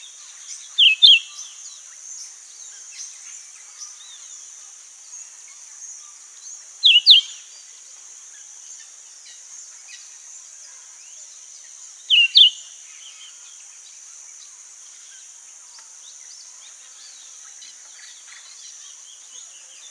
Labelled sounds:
Chivi Vireo (Vireo chivi)
- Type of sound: song